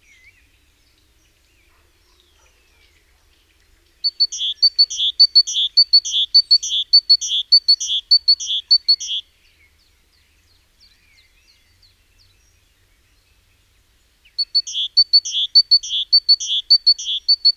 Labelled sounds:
Great Tit (Parus major)
- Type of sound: song